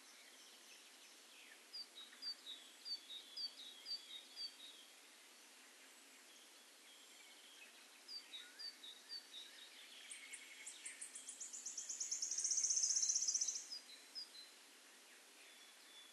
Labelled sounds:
Greater Spotted Eagle (Clanga clanga)
- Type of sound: call